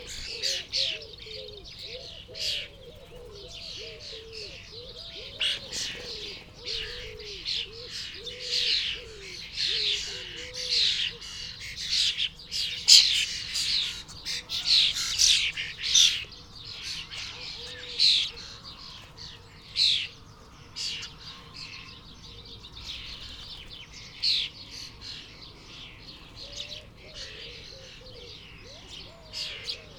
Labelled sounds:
Common Starling (Sturnus vulgaris)
- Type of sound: call, flight call
- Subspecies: vulgaris
- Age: juvenile
- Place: Ryedale District (near Helperthorpe), North Yorkshire, England, United Kingdom
- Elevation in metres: 80
- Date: 2019-06-03 05:28